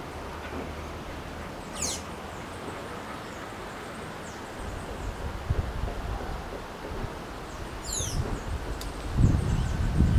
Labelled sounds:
Blue-grey Tanager (Thraupis episcopus)
- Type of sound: call